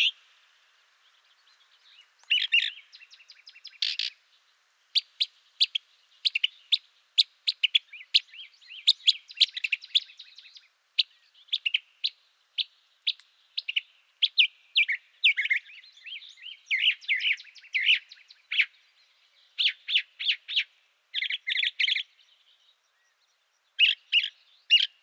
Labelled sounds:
Northern Mockingbird (Mimus polyglottos)
- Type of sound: song